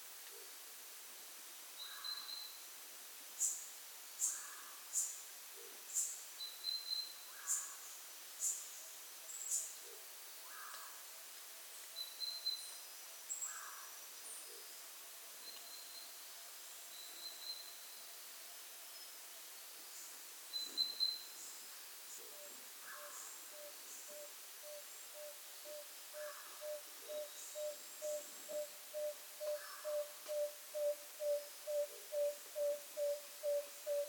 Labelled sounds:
Tawny-bellied Screech Owl (Megascops watsonii)
- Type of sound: song